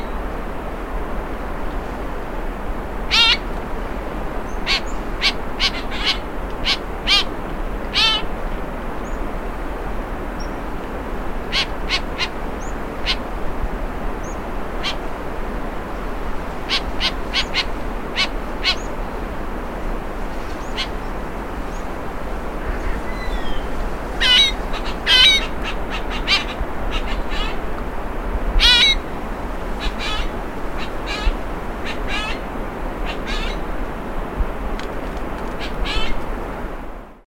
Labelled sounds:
Southern Mountain Cacique (Cacicus chrysonotus)
- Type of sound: call